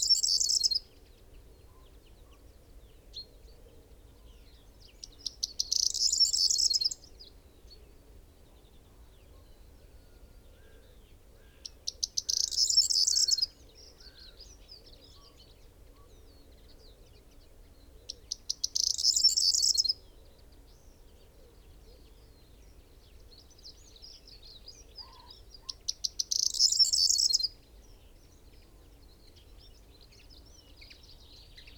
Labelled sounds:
Corn Bunting (Emberiza calandra)
- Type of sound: song